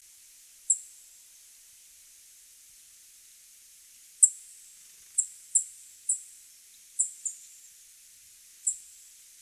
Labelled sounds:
Spectacled Whitestart (Myioborus melanocephalus)
- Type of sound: call
- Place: Carpish Tunnel, Huánuco, Peru
- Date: 2008-07-30 11:00
- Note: ID certainty 100%. (Archiv. tape 533 side A track 203 seq. A)